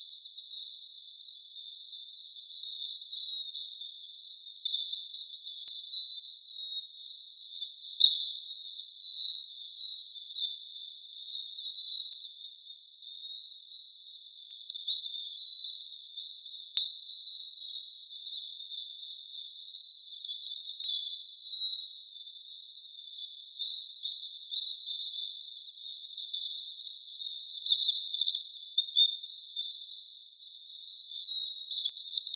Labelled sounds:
Long-eared Owl (Asio otus)
- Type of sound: begging call
- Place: Kortrijk, West Flanders, Flanders, Belgium
- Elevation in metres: 70
- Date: 2014-05-17 04:50